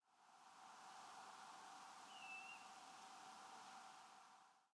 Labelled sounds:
Grey Plover (Pluvialis squatarola)
- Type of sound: nocturnal flight call
- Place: Panazol, Haute-Vienne, Nouvelle-Aquitaine, France
- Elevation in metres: 300
- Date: 2021-09-29 04:56